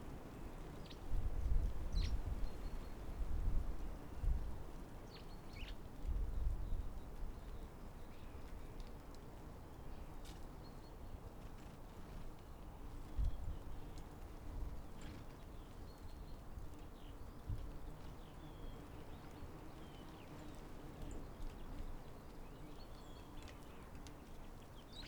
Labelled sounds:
Eurasian Tree Sparrow (Passer montanus)
- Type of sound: call